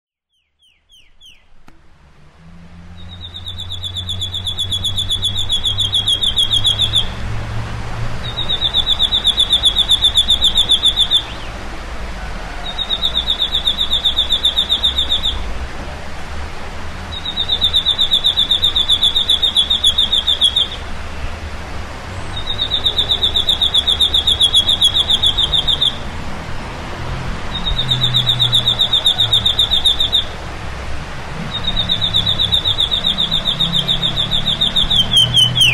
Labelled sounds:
Riverbank Warbler (Myiothlypis rivularis)
- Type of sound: song
- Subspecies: rivularis
- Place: Pousada Recanto dos Passaros, Ubatuba - SP, Brazil
- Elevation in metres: 10
- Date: 2010-09-18 07:00